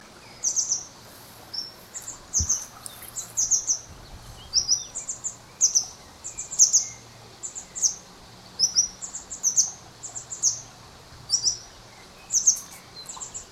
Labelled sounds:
Grey Wagtail (Motacilla cinerea)
- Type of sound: alarm call, call
- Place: Biard, Vienne, Nouvelle-Aquitaine, France
- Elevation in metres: 90
- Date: 2019-06-23 14:30